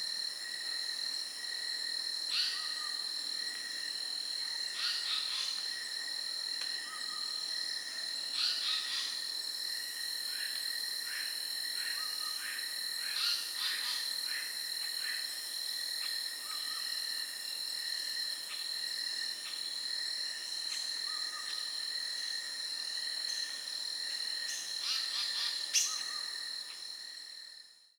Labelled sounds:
Blyth's Paradise Flycatcher (Terpsiphone affinis)
- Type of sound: call